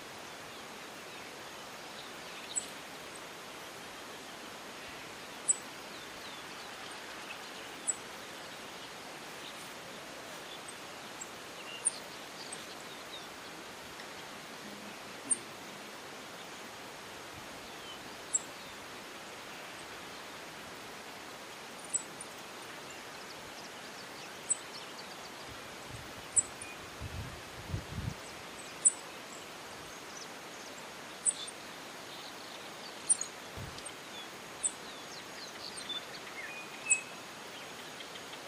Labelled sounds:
Yellow Cardinal (Gubernatrix cristata)
- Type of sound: call